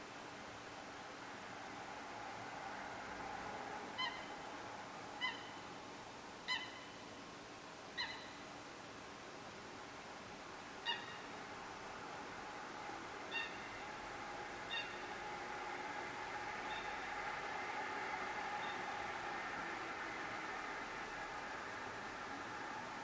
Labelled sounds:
Eurasian Coot (Fulica atra)
- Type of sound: nocturnal flight call
- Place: Valencia city, Comunidad Valenciana, Spain
- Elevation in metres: 10
- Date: 2020-04-16 03:39